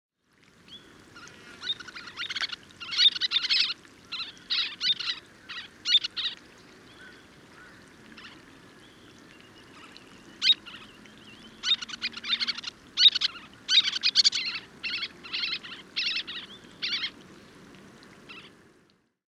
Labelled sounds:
Little Tern (Sternula albifrons)